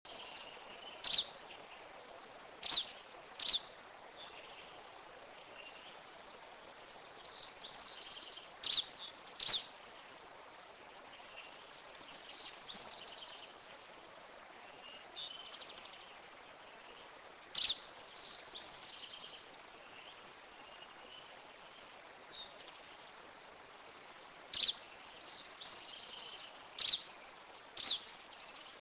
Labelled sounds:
Buff-breasted Flycatcher (Empidonax fulvifrons)
- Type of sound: song
- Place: Rose Canyon Campground, Mount Lemmon, Arizona, United States
- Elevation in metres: 2100
- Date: 2014-04-28 07:30